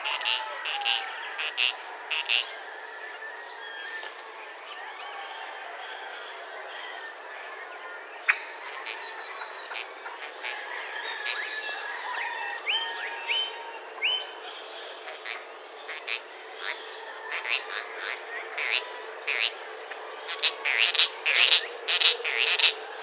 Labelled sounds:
Masked Tityra (Tityra semifasciata)